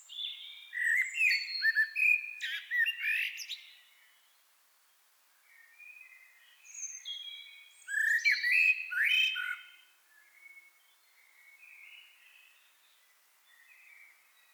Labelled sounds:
Common Blackbird (Turdus merula)
- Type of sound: dawn song